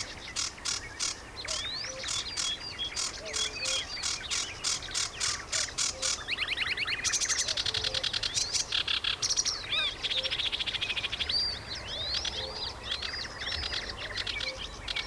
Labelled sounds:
Sedge Warbler (Acrocephalus schoenobaenus)
- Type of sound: song